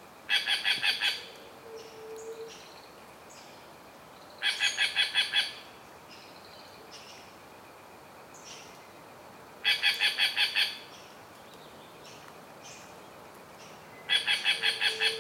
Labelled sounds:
Green Jay (Cyanocorax luxuosus)